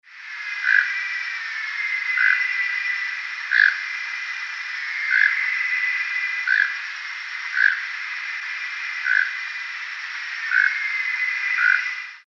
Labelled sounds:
Toco Toucan (Ramphastos toco)
- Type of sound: call
- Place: PN Baritu, Jaculika, Salta, Argentina
- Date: 1992-12-11